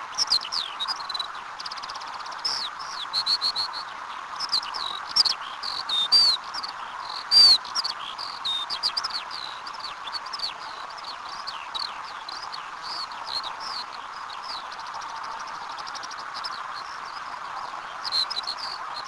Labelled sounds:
Eurasian Skylark (Alauda arvensis)
- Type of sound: song